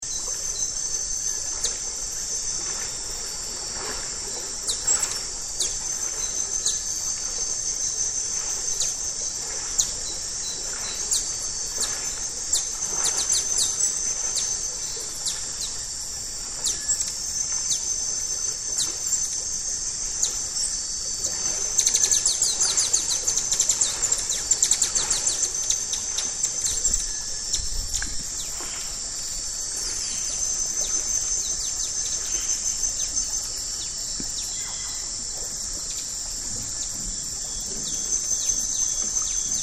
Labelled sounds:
Fiery Topaz (Topaza pyra)
- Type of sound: call
- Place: Orellana, Ecuador
- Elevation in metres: 240
- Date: 2012-12-21 18:00
- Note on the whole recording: Adult male and immature male fly-catching in the evening sun from branches above the river